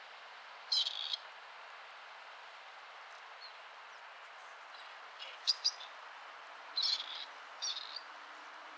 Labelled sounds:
Grey Partridge (Perdix perdix)
- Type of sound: alarm call, call
- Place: Burgemeester Waaijerbrug (near Zoetermeer), Zoetermeer, Zuid-Holland, Netherlands
- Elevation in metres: 0
- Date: 2022-12-09 15:20
- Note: At least 12 individuals